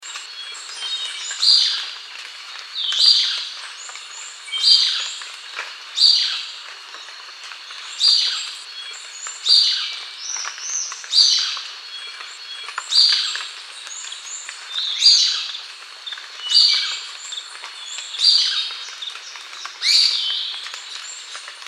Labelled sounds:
Golden-crowned Flycatcher (Myiodynastes chrysocephalus)
- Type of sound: call
- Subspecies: minor
- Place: Cali, Valle del Cauca, Colombia
- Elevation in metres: 2000
- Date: 2017-09-16 07:01